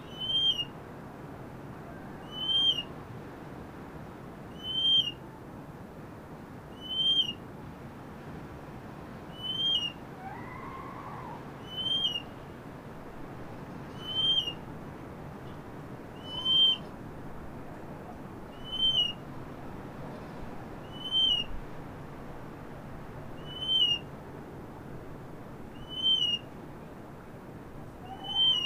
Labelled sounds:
Black-bellied Storm Petrel (Fregetta tropica)
- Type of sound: song